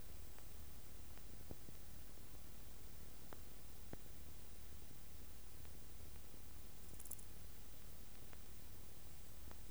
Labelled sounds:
Zapatero's Saddle Bush-cricket (Albarracinia zapaterii)
- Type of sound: calling song
- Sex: male
- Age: adult
- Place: Granada, Puerto de Pinar, Sierra e Segura, südöstl. Santiago de la Espada, Spain
- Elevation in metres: 1550
- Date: 1980-10-01
- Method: studio recording
- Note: Filename: edza8001_125.wav; light: position-detection lamp; tape no.: R80-6; oder CH2025